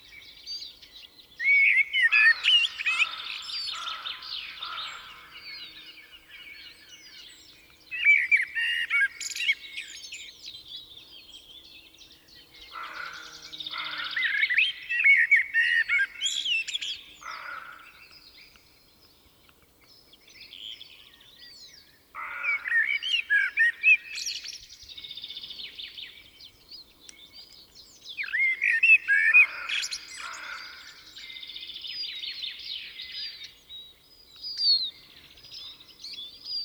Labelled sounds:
Common Blackbird (Turdus merula)
- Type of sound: song